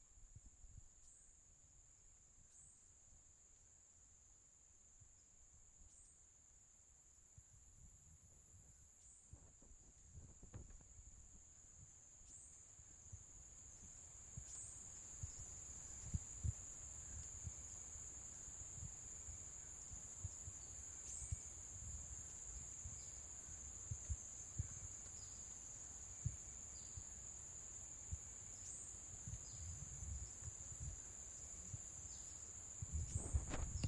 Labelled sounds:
Golden-chested Tanager (Bangsia rothschildi)
- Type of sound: call
- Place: Esmeraldas: Tesoro Escondido, Ecuador
- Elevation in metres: 480
- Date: 2009-07-26 8:00